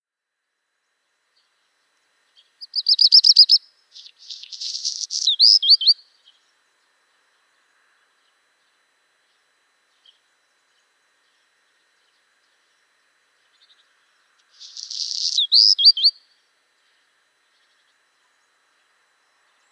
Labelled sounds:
Black Redstart (Phoenicurus ochruros)
- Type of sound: song
- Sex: male
- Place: Eesti Osteoporoosi Selts (near Tartu), Tartu City, Tartu maakond, Estonia
- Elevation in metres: 70
- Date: 2021-07-11 05:00
- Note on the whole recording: Recording slightly disturbed by radiowaves. HPF NR. Same male bird as in XC663358